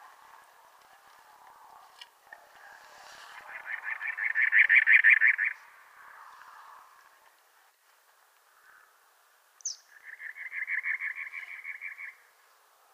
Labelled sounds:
Cactus Wren (Campylorhynchus brunneicapillus)
- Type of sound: song